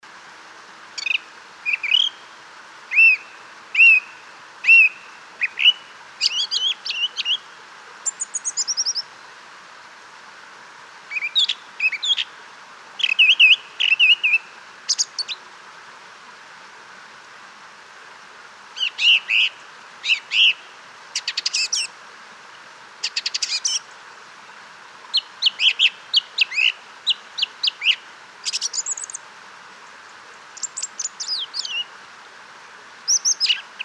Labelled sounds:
Song Thrush (Turdus philomelos)
- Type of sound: song
- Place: El Baix Llobregat (near Abrera), Barcelona, Catalunya, Spain
- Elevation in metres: 90
- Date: 2017-11-25 08:30